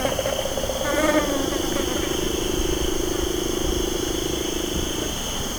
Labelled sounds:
Scarlet-banded Barbet (Capito wallacei)
- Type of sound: song
- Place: Plataforma, San Martin, Peru
- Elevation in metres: 1600
- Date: 2022-11-09 07:00